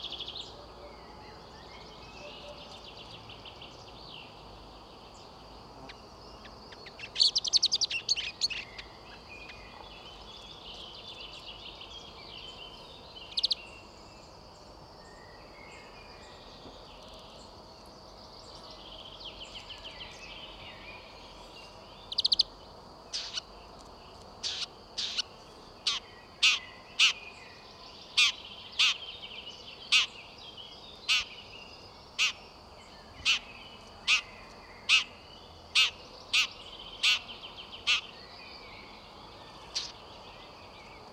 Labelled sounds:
Red-backed Shrike (Lanius collurio)